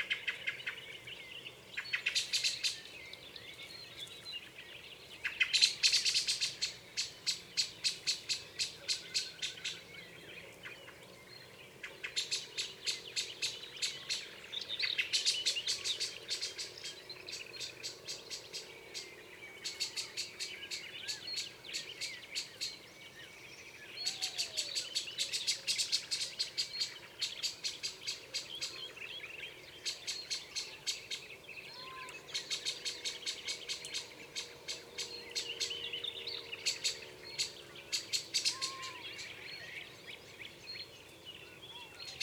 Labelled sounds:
Common Blackbird (Turdus merula)
- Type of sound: evening alarm